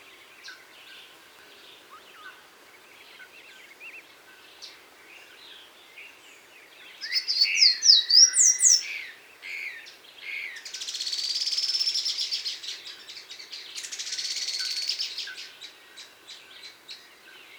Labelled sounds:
Swainson's Flycatcher (Myiarchus swainsoni)